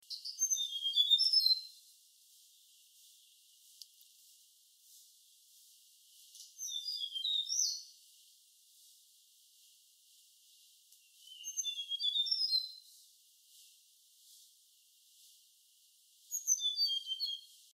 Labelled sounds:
Tickell's Blue Flycatcher (Cyornis tickelliae)
- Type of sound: call, song
- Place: Aldona, North Goa, Goa, India
- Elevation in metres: 0
- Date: 2012-06-27 17:16